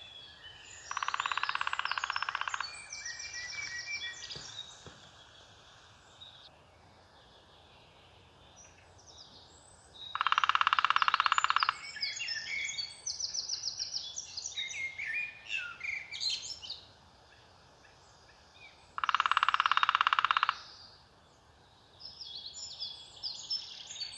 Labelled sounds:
Lesser Spotted Woodpecker (Dryobates minor)
- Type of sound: drumming